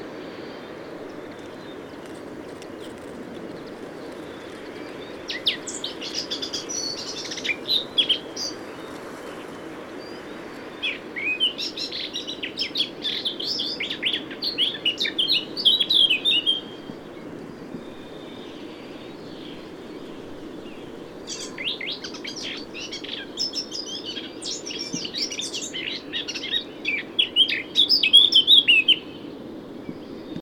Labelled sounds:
Eurasian Blackcap (Sylvia atricapilla)
- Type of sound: song